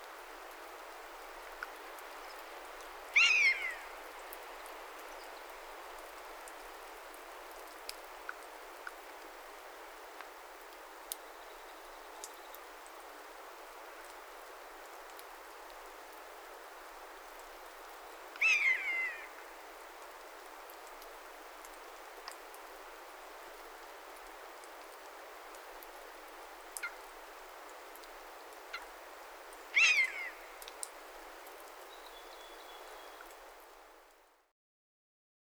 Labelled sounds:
Eurasian Jay (Garrulus glandarius)